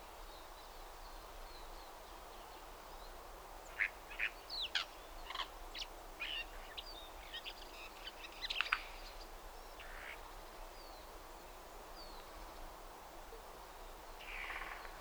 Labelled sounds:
Eurasian Jay (Garrulus glandarius)